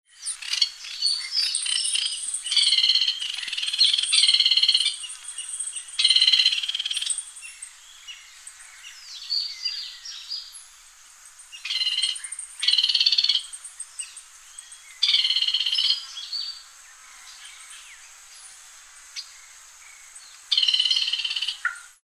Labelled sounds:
Red-crowned Woodpecker (Melanerpes rubricapillus)
- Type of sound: call
- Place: Caño Colorado, Monagas 0 -, Venezuela
- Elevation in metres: 20
- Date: 1994-03-05